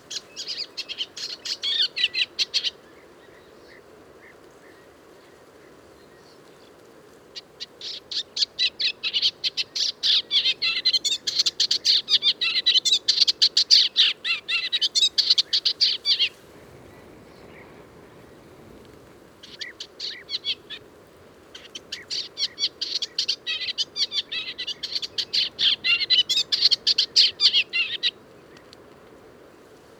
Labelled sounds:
Eastern Olivaceous Warbler (Iduna pallida)
- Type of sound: song